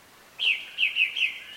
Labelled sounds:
Spot-throat (Modulatrix stictigula)
- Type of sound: call
- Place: Dibililo camp, Mafwemiro forest, Mpwapwa, Dodoma Region, Tanzania
- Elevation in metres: 1972
- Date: 2019-06-24 07:09